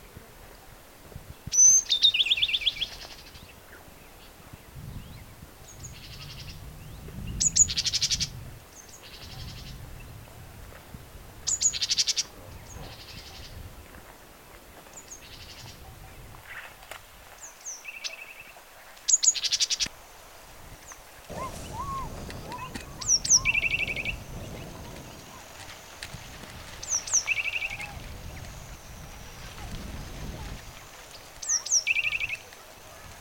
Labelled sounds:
White-naped Tit (Machlolophus nuchalis)